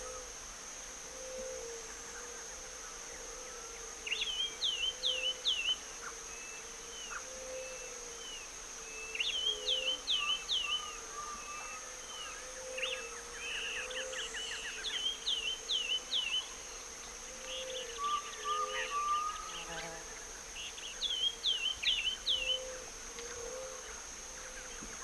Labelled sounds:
Grey-eyed Greenlet (Hylophilus amaurocephalus)